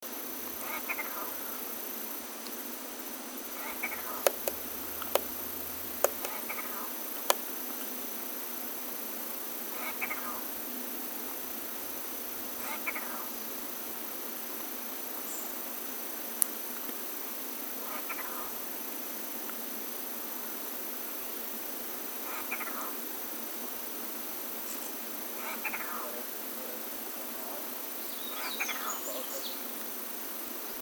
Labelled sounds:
Squirrel Cuckoo (Piaya cayana)
- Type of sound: call
- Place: Antônio Olinto, Paraná, Brazil
- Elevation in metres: 800
- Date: 2016-03-12 07:30
- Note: FCF1616 - Fonoteca Casa da Floresta